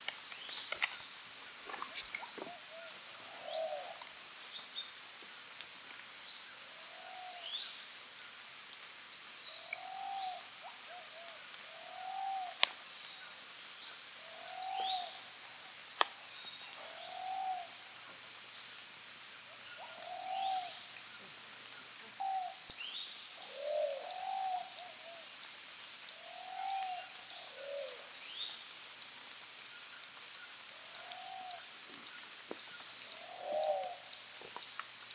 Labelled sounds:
Plumbeous Pigeon (Patagioenas plumbea)
- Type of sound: call, duet, song
- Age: adult
- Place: Localidad Sacha Lodge--Kapok Tower, Shushufindi, Sucumbíos, Ecuador
- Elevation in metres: 240
- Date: 2022-03-04 10:00